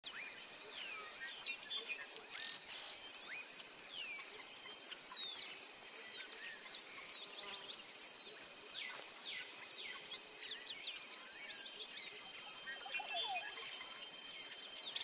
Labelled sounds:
Red-winged Blackbird (Agelaius phoeniceus)
- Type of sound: call
- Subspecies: richmondi
- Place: Parque Arqueológico Rio Amarillo, Santa Rita de Copán, Honduras
- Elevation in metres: 750
- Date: 2015-05-10 08:00